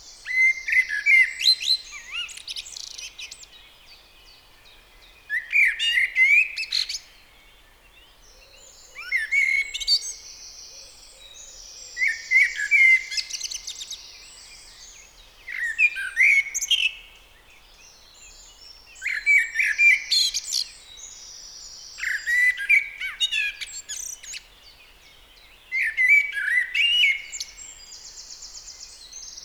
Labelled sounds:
Common Blackbird (Turdus merula)
- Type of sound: song